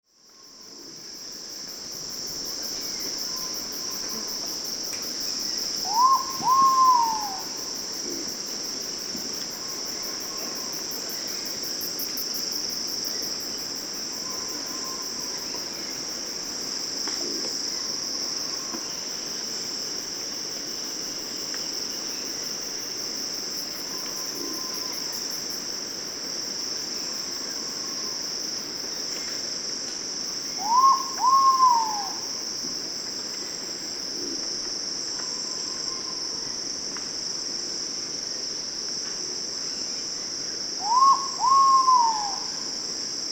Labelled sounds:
Ivory-breasted Pitta (Pitta maxima)
- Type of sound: song
- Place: Lolobata National Park, Binagara Halmahera, Indonesia
- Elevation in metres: 190
- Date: 2015-01-03 09:17